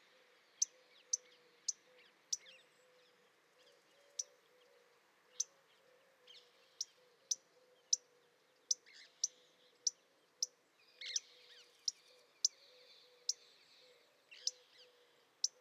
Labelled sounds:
Common Grasshopper Warbler (Locustella naevia)